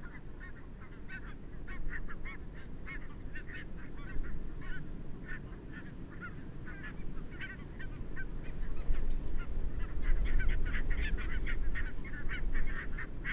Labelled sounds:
Barnacle Goose (Branta leucopsis)